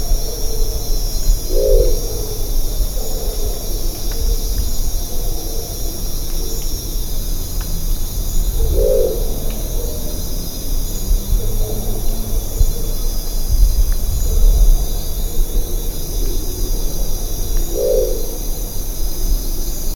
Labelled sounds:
Crested Owl (Lophostrix cristata)
- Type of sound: song?